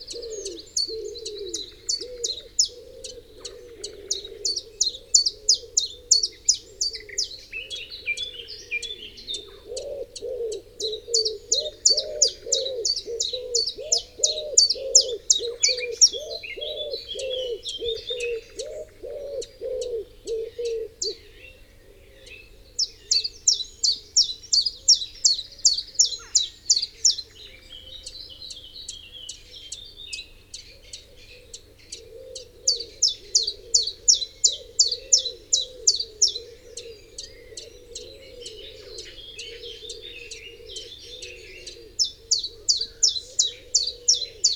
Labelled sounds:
Common Chiffchaff (Phylloscopus collybita)
- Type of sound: song